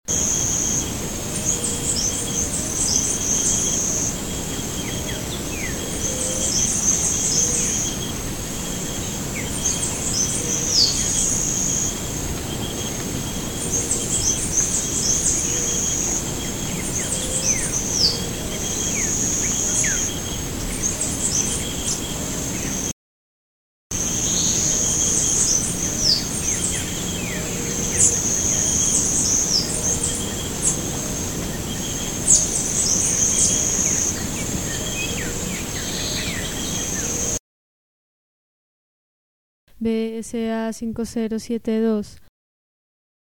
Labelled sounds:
Bananaquit (Coereba flaveola)